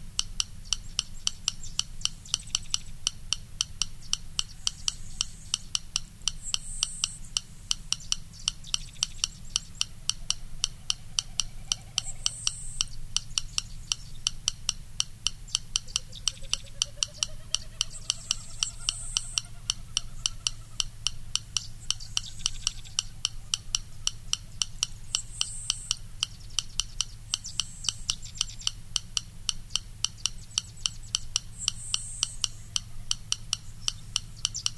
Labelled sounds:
Yellow Rail (Coturnicops noveboracensis)
- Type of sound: song